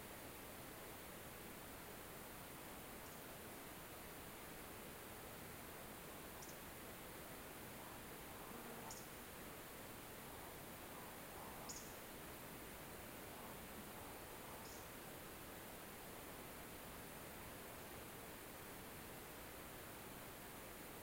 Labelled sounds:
Eurasian Woodcock (Scolopax rusticola)
- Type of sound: song
- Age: adult
- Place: Dubrava, Brescki rajon, Brest Region, Belarus
- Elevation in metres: 160
- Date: 2021-06-15 03:54